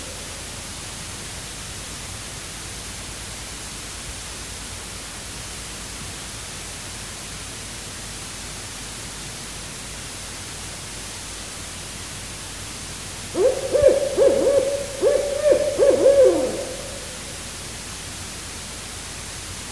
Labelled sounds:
Barred Owl (Strix varia)
- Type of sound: song